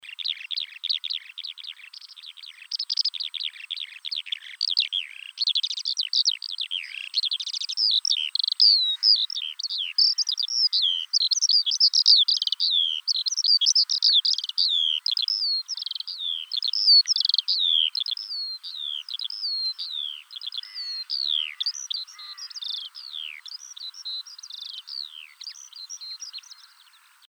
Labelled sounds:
Eurasian Skylark (Alauda arvensis)
- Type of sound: song
- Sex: male
- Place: Saint-Julien, Côte-d'Or, Bourgogne-Franche-Comté, France
- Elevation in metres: 240
- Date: 2007-06-17 07:20